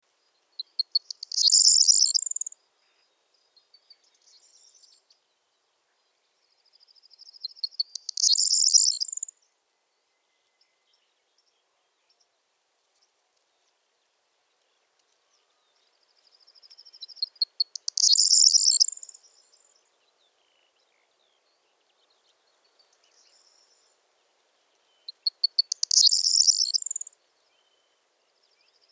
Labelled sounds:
Corn Bunting (Emberiza calandra)
- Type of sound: song
- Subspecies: calandra
- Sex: male
- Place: Gmina Krośniewice (near Krośniewice), kutnowski, województwo łódzkie, Poland
- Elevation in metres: 120
- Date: 2019-05-05 15:00